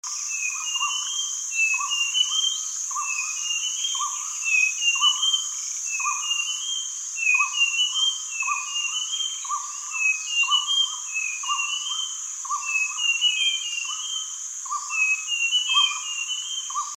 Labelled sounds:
Large Niltava (Niltava grandis)
- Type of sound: song
- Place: Tambon Tha Sala, Amphoe Phu Ruea, Chang Wat Loei, Thailand
- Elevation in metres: 1500
- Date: 2017-02-07 09:00